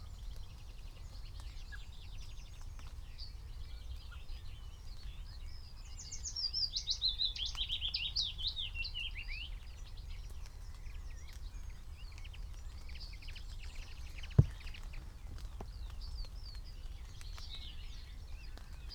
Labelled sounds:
Willow Warbler (Phylloscopus trochilus)
- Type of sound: song